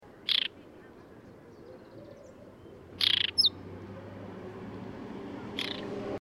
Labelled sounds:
Little Rock Thrush (Monticola rufocinereus)
- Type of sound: call
- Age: adult
- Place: Tanomah Tourist Park, Aseer Province, Saudi Arabia
- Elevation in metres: 2300
- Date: 2022-08-18 12:00